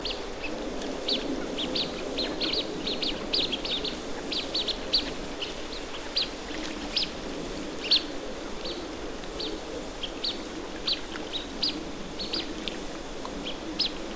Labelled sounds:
Blue-winged Teal (Spatula discors)
- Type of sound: call
- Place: Sequoyah NWR, OK, United States
- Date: 1999-04-01 07:00
- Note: ID certainty 100%. (Archiv. tape 74 side A track 3 seq. A)